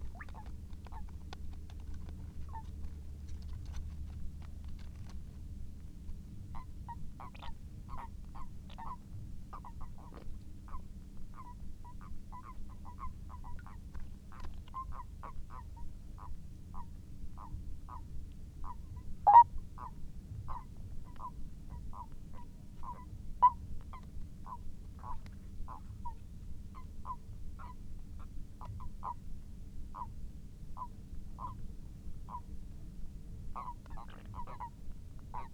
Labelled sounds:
Common Toad (Bufo bufo)
- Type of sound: advertisement call